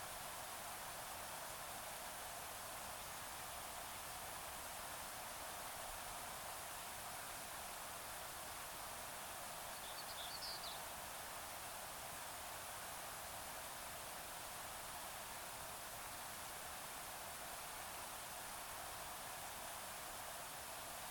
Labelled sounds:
Black-throated Grey Warbler (Setophaga nigrescens)
- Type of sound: song